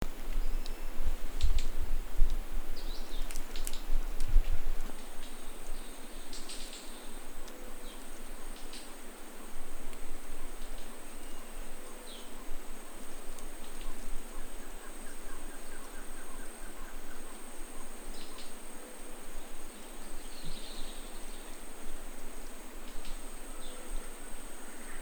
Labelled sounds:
Green-and-rufous Kingfisher (Chloroceryle inda)
- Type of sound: bill snapping
- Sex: male
- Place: Ramal Seringal Cachoeira, Xapuri, Acre, Brazil
- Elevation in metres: 260
- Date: 2013-06-28 08:00